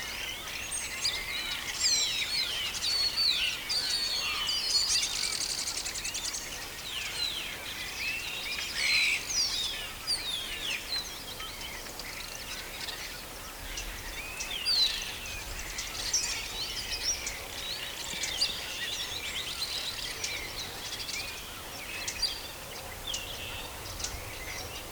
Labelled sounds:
Spotless Starling (Sturnus unicolor)